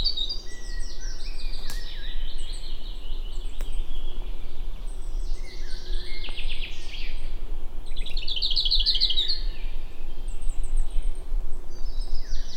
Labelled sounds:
Lesser Whitethroat (Curruca curruca)
- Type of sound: song